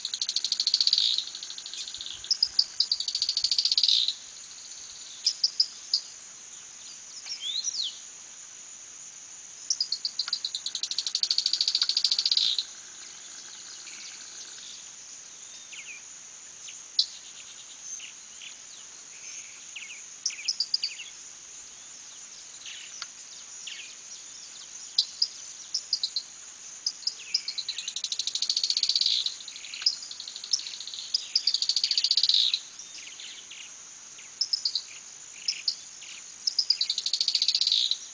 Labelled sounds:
Fork-tailed Flycatcher (Tyrannus savana)
- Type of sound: song